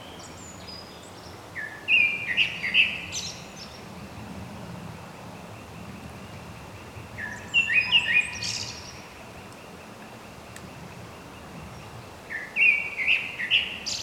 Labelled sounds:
Grey-backed Thrush (Turdus hortulorum)
- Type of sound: song